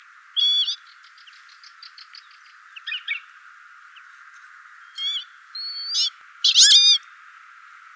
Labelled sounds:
Northern Lapwing (Vanellus vanellus)
- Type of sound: call
- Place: Grosseto, Provincia di Grosseto, Toscana, Italy
- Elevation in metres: 0
- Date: 2007-12-21 09:30